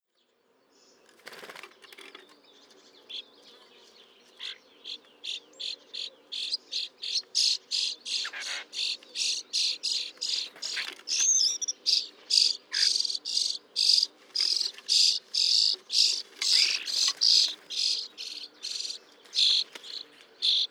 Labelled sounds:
Common Starling (Sturnus vulgaris)
- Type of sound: alarm call, begging call
- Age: juvenile
- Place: Källedalen, Fröstorp, Tibro, Västergötland, Sweden
- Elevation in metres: 140
- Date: 2018-05-25 08:50
- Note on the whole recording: Adult feed nestlings in nestbox